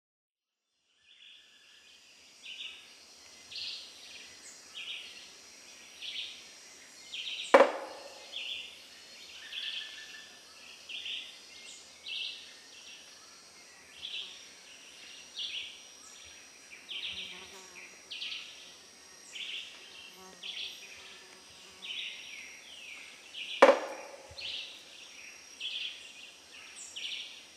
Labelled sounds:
Robust Woodpecker (Campephilus robustus)
- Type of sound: drumming
- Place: Parque Natural Augusto Rushi, São José dos Campos, SP, Brazil
- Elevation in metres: 750
- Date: 2013-11-09 10:30